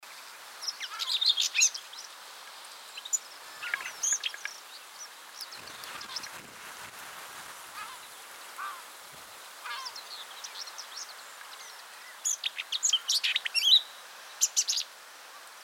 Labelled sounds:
Common Whitethroat (Curruca communis)
- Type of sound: song
- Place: Castricum, Castricum, Noord-Holland, Netherlands
- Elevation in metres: 0
- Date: 2014-04-25 10:33